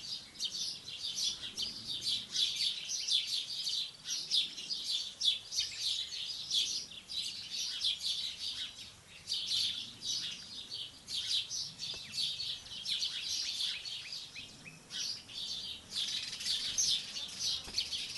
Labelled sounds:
House Sparrow (Passer domesticus)